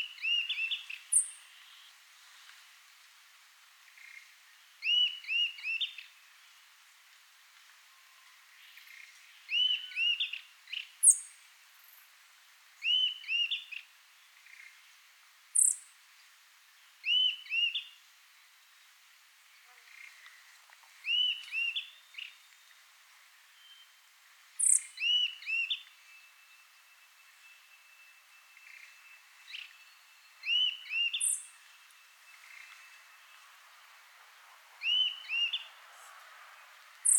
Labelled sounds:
Yungas Tyrannulet (Phyllomyias weedeni)